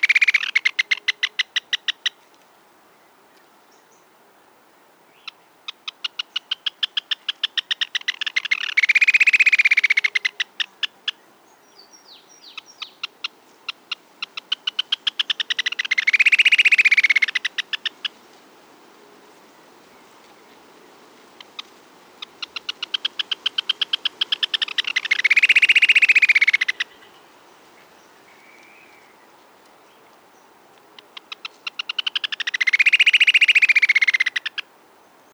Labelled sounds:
Great Xenops (Megaxenops parnaguae)